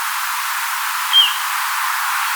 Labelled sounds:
Little Ringed Plover (Charadrius dubius)
- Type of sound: flight call
- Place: Amersfoort, Amersfoort, Utrecht, Netherlands
- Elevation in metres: 10
- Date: 2017-04-27 22:35